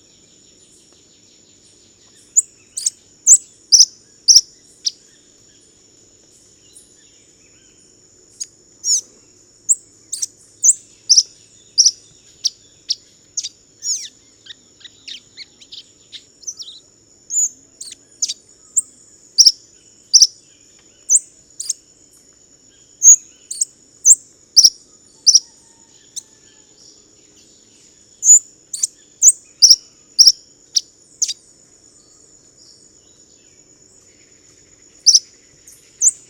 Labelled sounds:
Scaly-breasted Hummingbird (Phaeochroa cuvierii)
- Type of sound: song